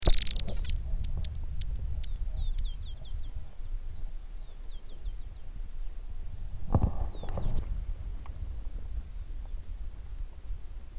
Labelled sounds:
Buff-winged Cinclodes (Cinclodes fuscus)
- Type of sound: call
- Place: Reserva 25 de Mayo (El Calafate), Santa Cruz, Argentina
- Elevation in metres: 800
- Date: 2016-12-10 00:00
- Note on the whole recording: López-Lanús (2019) Buff-winged Cinclodes. BLL491/26 (TAD)